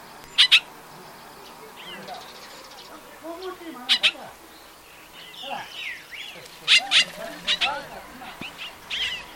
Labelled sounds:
White-winged Grosbeak (Mycerobas carnipes)
- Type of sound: call
- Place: Lhasa, Xizang (Tibet), China
- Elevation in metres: 4600
- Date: 2014-07-14 10:30